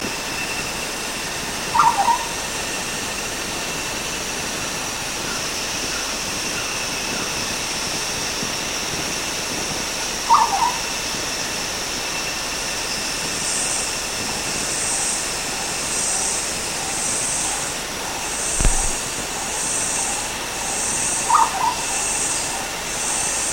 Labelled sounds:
Large Scimitar Babbler (Erythrogenys hypoleucos)
- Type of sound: song
- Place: Vu Qang, Ha Tinh Province, Vietnam
- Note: Previously published on AVoCet as AV5530. Certainty: 100%. ID determined by: not specifically indicated; recordist normally sees birds recorded and indicates if any question; matches description in Birds of South Asia. GPS: Threatened Birds of Asia. Recorded June 4-7, 1994